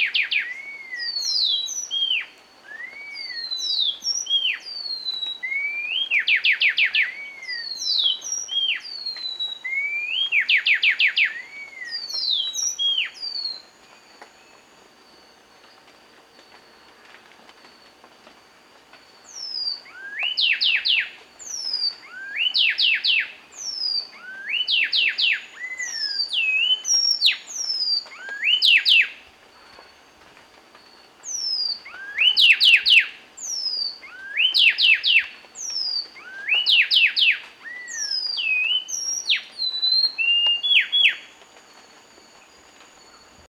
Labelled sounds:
Coraya Wren (Pheugopedius coraya)
- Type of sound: song